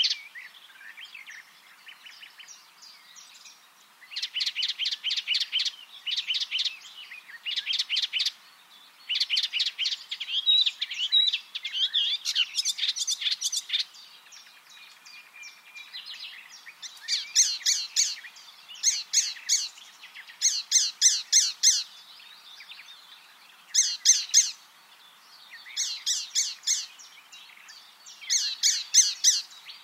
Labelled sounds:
Icterine Warbler (Hippolais icterina)
- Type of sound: Song